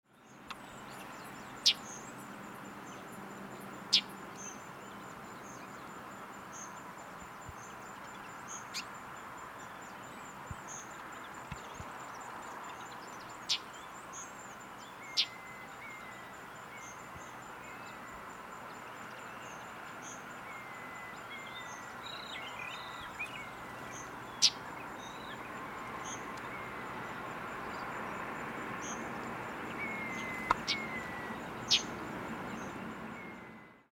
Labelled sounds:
Western Black-headed Batis (Batis erlangeri)
- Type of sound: call
- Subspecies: erlangeri
- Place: Kericho County, Kenya
- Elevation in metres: 1300
- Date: 2017-12-01 16:00